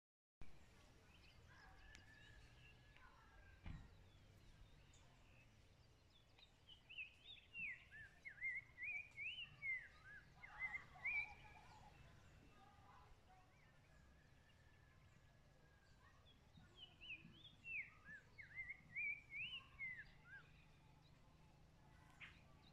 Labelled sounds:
Black-crowned Tchagra (Tchagra senegalus)
- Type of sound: song
- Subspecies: senegalus
- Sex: male
- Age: adult
- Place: Soya, Mamou Prefecture, Mamou, Guinea
- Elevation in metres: 650
- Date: 2023-02-20 09:00